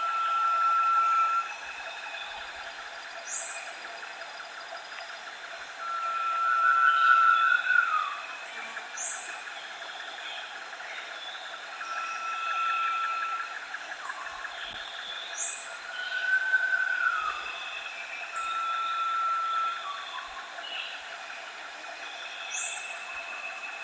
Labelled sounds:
Blue-banded Pitta (Erythropitta arquata)
- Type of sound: song